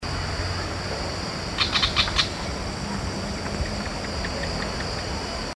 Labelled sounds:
Willie Wagtail (Rhipidura leucophrys)
- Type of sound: alarm call
- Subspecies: melaleuca
- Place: 'Bluff Inn Motel', mile 17 from Port Moresby on Sogeri road, Papua New Guinea
- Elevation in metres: 50
- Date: 2006-12-22 19:20
- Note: Seen well. Ref.: NK (A 616)